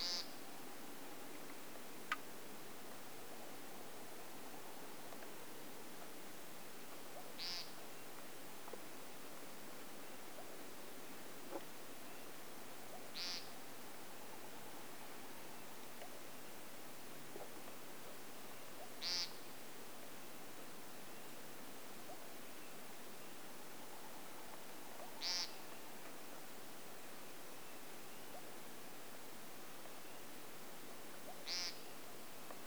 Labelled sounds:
American Woodcock (Scolopax minor)
- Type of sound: call